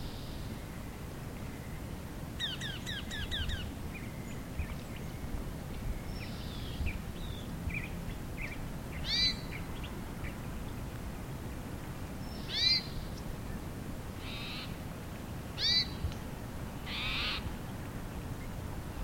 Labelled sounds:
Rufous-crowned Sparrow (Aimophila ruficeps)
- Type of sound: song